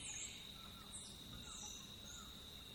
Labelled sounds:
Masked Trogon (Trogon personatus)
- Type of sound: song
- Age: adult
- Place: La Cumbre, Valle del Cauca, Colombia
- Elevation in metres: 2000
- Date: 2023-06-07 06:30